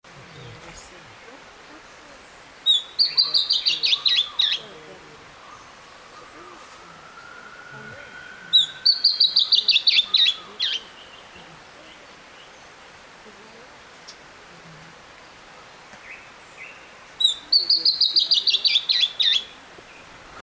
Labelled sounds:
Bertoni's Antbird (Drymophila rubricollis)
- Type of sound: song
- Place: Teresópolis, Rio de Janeiro, Brazil
- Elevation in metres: 1200
- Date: 2017-10-31 09:30